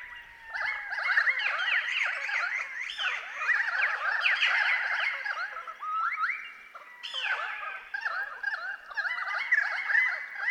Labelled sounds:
Pied Currawong (Strepera graculina)